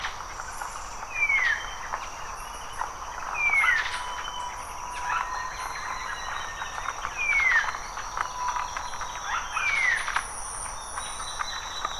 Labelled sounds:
White-throated Tinamou (Tinamus guttatus)
- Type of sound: song
- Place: Carajás, Aguas Claras area, Pará, Brazil
- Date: 2005-01-20 09:30
- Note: ID certainty 80%. (Archiv. tape 356 side B track 21 seq. A)